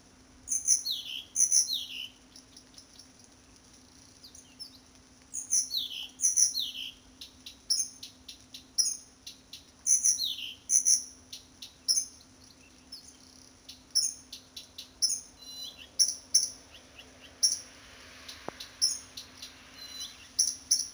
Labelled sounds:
Blyth's Reed Warbler (Acrocephalus dumetorum)
- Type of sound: song